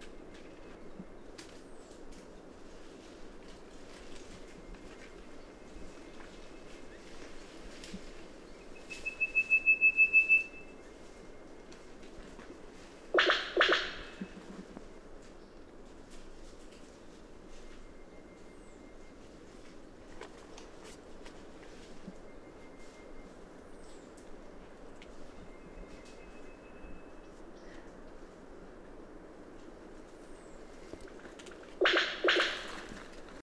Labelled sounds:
Black Sicklebill (Epimachus fastosus)
- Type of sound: song